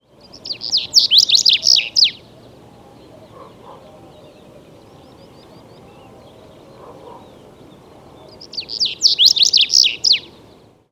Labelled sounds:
House Bunting (Emberiza sahari)
- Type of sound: song
- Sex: male
- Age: adult
- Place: Idawlon, Chtouka Ait Baha Province, Souss-Massa, Morocco
- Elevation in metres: 40
- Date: 2023-04-15 09:00